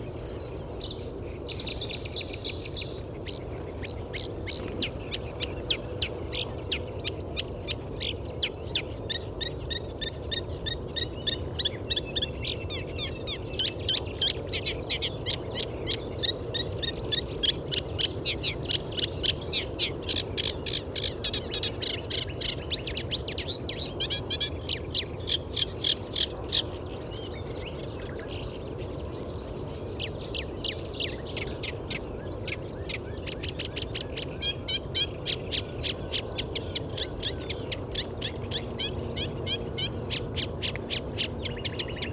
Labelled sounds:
African Reed Warbler (Acrocephalus baeticatus)
- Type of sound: song